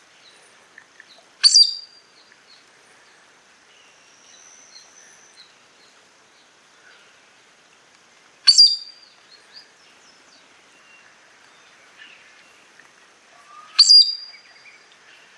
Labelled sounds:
Chestnut-eared Aracari (Pteroglossus castanotis)
- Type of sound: song
- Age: adult
- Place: Taquaral - Serra do Brandão - Lado leste, Brazil
- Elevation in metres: 900
- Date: 2022-02-06 7:06